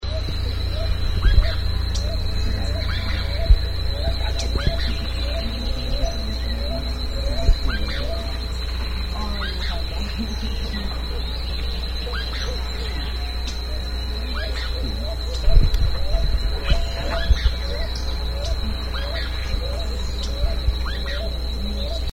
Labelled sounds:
Ruddy Ground Dove (Columbina talpacoti)
- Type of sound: song
- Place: Vereda Cumaca, Municipio de Tibacuy, Cundinamarca, Colombia
- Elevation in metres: 1510
- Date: 2010-01-02 07:00